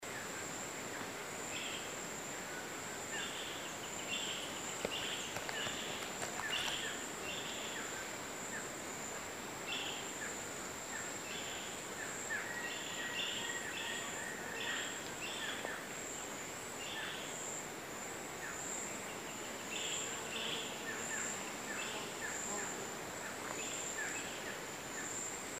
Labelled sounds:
Yellow-throated Flycatcher (Conopias parvus)
- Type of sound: song
- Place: Almeirim/Pará, Brazil
- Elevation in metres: 80
- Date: 2011-08-04 08:30